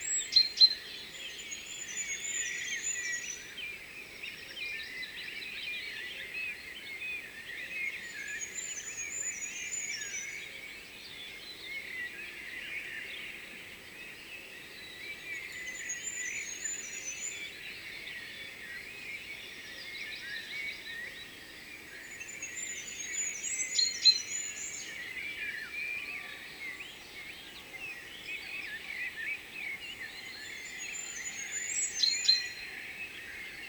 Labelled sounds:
Goldcrest (Regulus regulus)
- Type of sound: song